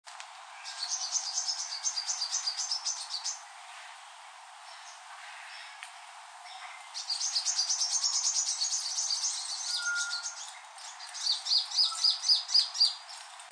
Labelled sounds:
Brown-throated Sunbird (Anthreptes malacensis)
- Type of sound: call, song
- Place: Tambon Bang Kaeo, Amphoe Bang Phli, Chang Wat Samut Prakan, Thailand
- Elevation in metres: 0
- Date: 2018-04-08 07:00